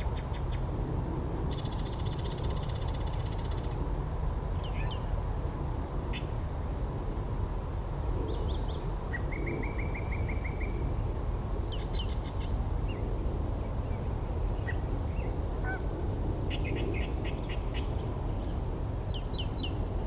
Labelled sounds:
Yellow-breasted Chat (Icteria virens)
- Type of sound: song